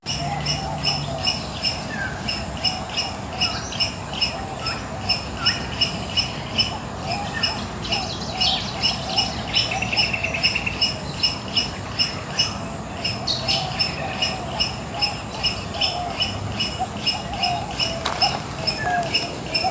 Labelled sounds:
Raja Shelduck (Radjah radjah)
- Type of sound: call
- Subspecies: rufitergum
- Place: Charles Darwin University, Darwin Municipality, Northern Territory, Australia
- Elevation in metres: 10
- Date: 2021-04-24 06:49